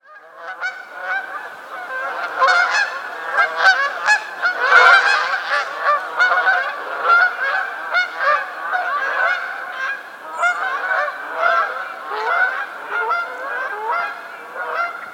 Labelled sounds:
Canada Goose (Branta canadensis)
- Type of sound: flight call
- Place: Östersundom, Helsinki, Uusimaa, Finland
- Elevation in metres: 10
- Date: 2020-10-24 8:30
- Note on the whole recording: A flock rising to flight at sunrise